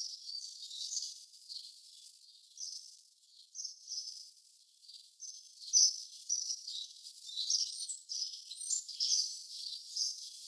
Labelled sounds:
House Sparrow (Passer domesticus)
- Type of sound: call